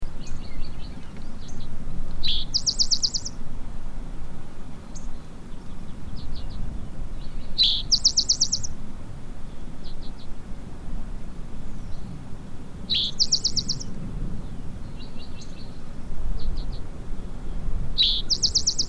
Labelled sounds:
Spotted Towhee (Pipilo maculatus)
- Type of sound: song
- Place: CR39N, San Miguel County, Colorado, United States
- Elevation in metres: 2300
- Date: 2014-05-23 19:30
- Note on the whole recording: Extended cut of bird singing from atop gambel oak bushes in scattered area of grazing land/old burn area on cold spring late afternoon. One song type repeated throughout. Same individual as XC205751. ~12m from mic